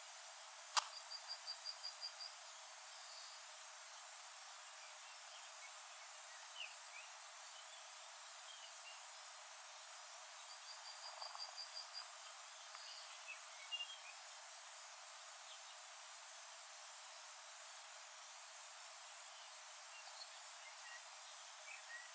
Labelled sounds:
Eurasian Tree Sparrow (Passer montanus)